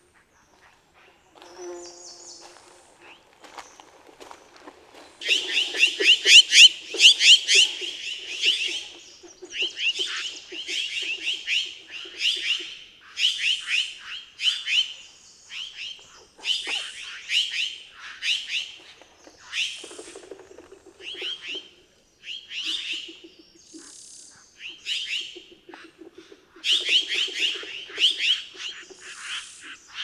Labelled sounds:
Transvolcanic Jay (Aphelocoma ultramarina)
- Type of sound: call